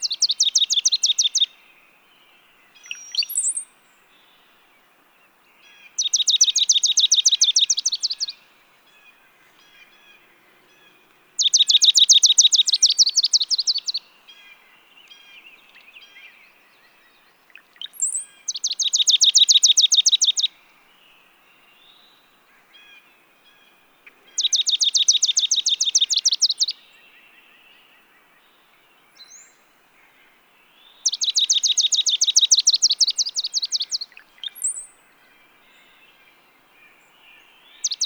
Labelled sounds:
American Goldfinch (Spinus tristis)